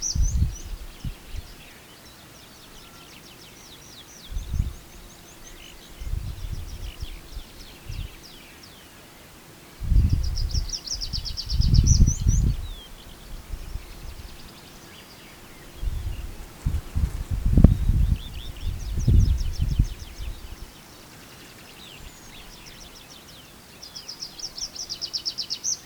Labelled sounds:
Tree Pipit (Anthus trivialis)
- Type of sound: song